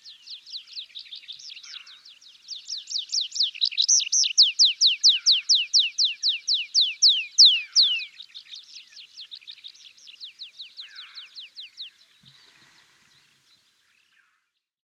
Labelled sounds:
Tree Pipit (Anthus trivialis)
- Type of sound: song